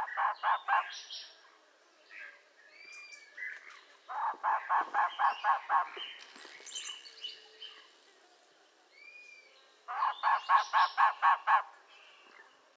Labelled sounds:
Elegant Trogon (Trogon elegans)
- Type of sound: song